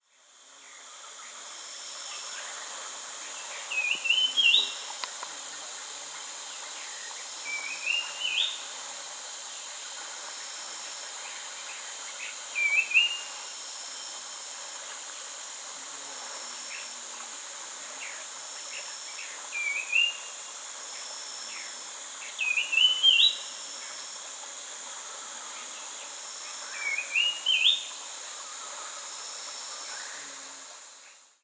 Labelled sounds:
White-chested Babbler (Pellorneum rostratum)
- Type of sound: song
- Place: Seribu Riam, Murung Raya, Central Kalimantan, Indonesia
- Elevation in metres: 850
- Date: 2014-04-07 16:30